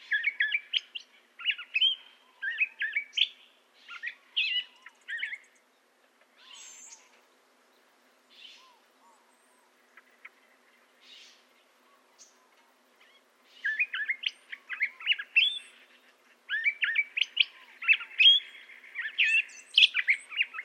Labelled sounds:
Curve-billed Thrasher (Toxostoma curvirostre)